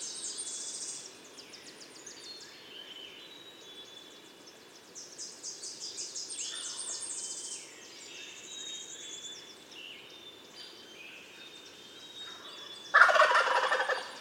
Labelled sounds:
Wild Turkey (Meleagris gallopavo)
- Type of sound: song